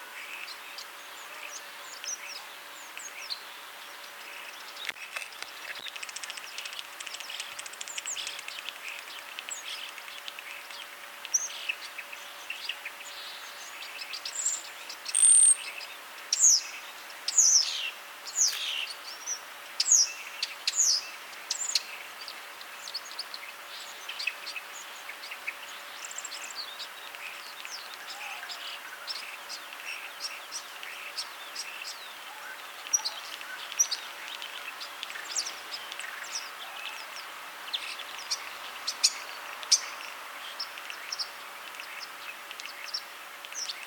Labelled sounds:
Spotless Starling (Sturnus unicolor)
- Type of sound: song